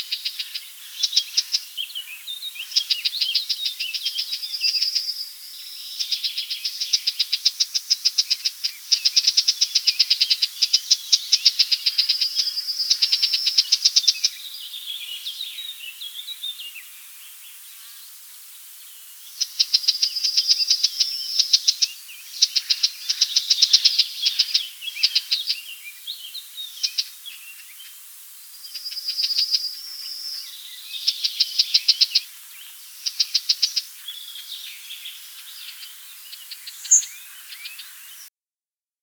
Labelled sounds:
Red-backed Shrike (Lanius collurio)